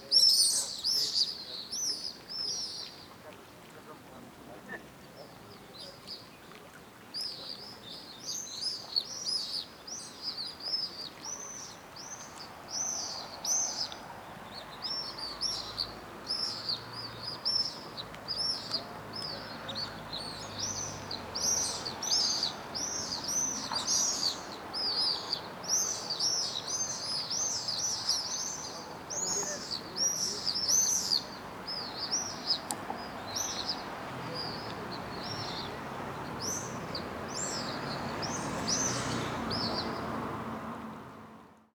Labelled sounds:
Pallid Swift (Apus pallidus)
- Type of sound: flight call